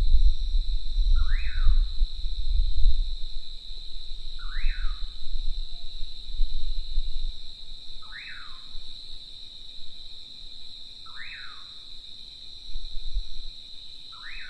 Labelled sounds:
Pauraque (Nyctidromus albicollis)
- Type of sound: song